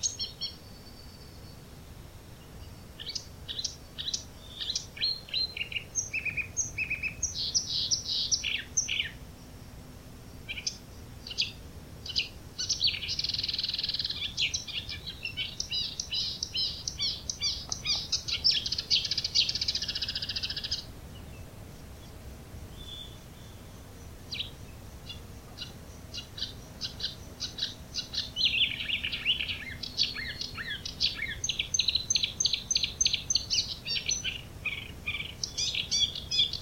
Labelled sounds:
Marsh Warbler (Acrocephalus palustris)
- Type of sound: song